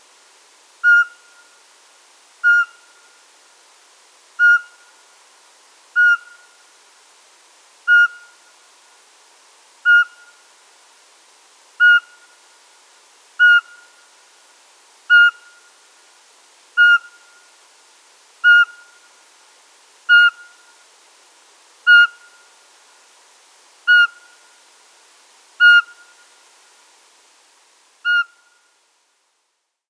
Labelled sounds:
Eurasian Pygmy Owl (Glaucidium passerinum)
- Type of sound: song